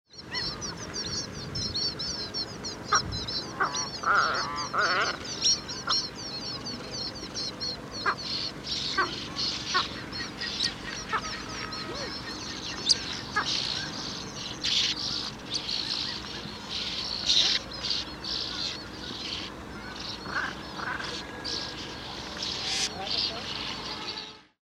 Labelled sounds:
Brown-throated Martin (Riparia paludicola)
- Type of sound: call
- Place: Lake Awassa, Ethiopia
- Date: 2015-12-16 18:00
- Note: Two call types, higher-pitched alarm call and normal gravelly call